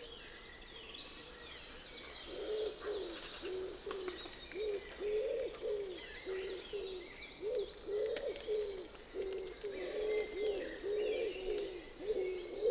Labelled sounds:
Common Wood Pigeon (Columba palumbus)
- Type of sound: song